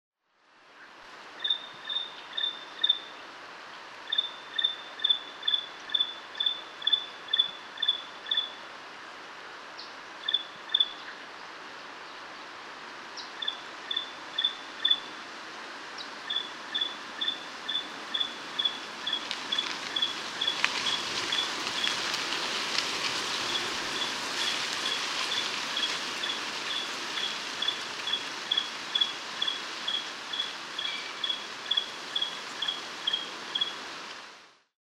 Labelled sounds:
Stierling's Wren-Warbler (Calamonastes stierlingi)